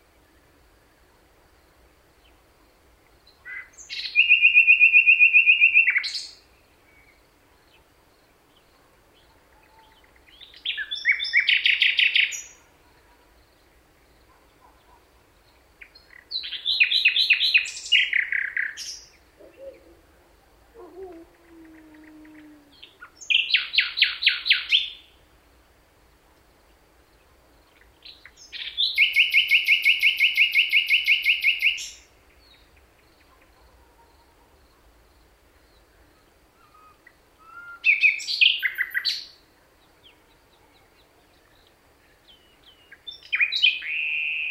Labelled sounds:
Common Nightingale (Luscinia megarhynchos)
- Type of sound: song